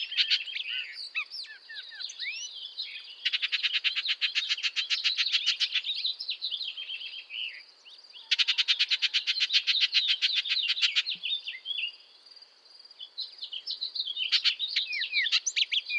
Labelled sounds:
Bullock's Oriole (Icterus bullockii)